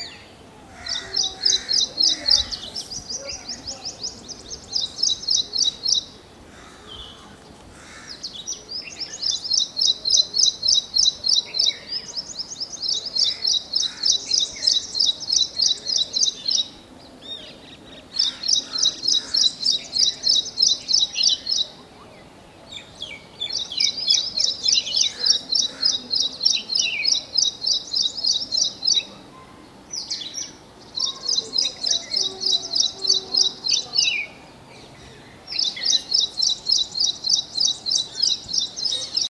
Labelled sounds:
Ashy Prinia (Prinia socialis)
- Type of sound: song